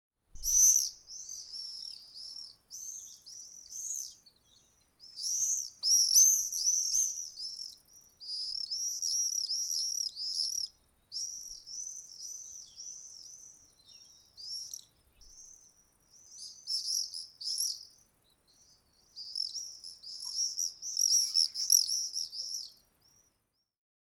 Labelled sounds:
Common Swift (Apus apus)
- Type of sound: flight call
- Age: adult
- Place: La Limouzinière, Loire-Atlantique, Pays de la Loire, France
- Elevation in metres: 30
- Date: 2020-06-02 22:00
- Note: A number of swifts flying over back garden of house. It was fine, dry, clear and a very warm evening. Recorded using built in cardioid condenser mics on a Tascam DR100 MK3. Original file format 24bit 48khz Wav. Spectral de-noised using Izotope